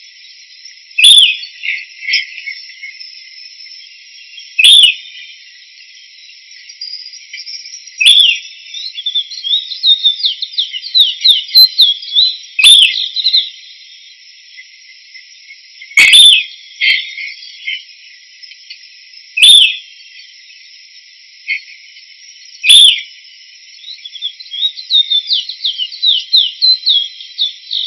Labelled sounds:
Chestnut-bellied Seed Finch (Sporophila angolensis)
- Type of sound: song